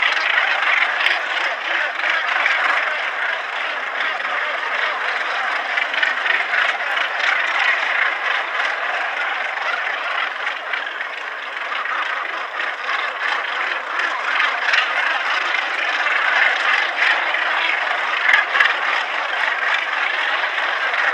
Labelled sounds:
Northern Gannet (Morus bassanus)
- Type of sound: call